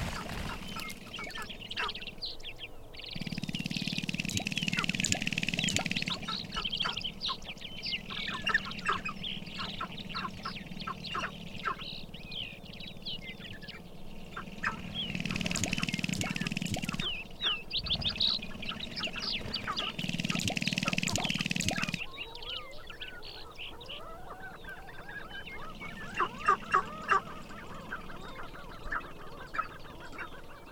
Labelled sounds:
Sharp-tailed Grouse (Tympanuchus phasianellus)